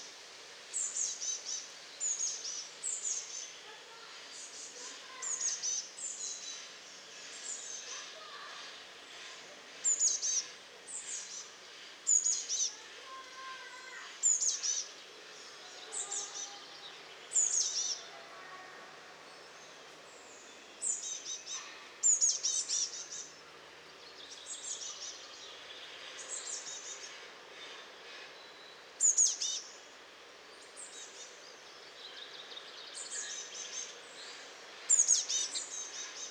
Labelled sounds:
Eurasian Blue Tit (Cyanistes caeruleus)
- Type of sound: begging call